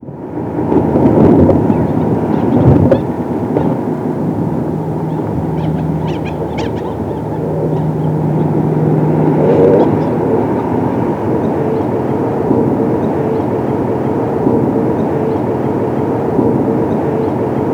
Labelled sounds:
Hawaiian Petrel (Pterodroma sandwichensis)
- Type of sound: call, flight call
- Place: Leleiwi Overlook, Haleakalā National Park, Maui County, Hawaii, United States
- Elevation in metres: 2700
- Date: 2016-06-16 20:02
- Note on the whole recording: I saw about 40 petrels flying in after sunset. It was very windy and I recorded as I walked for part of the time, so there was quite a bit of handling noise. I noted at least 3 types of calls: the " 'Ua'u " low cooing call, sometimes one note, sometimes two, (from which the Hawaiian name 'Ua'u comes); a higher pitch 2 part call; and a one part call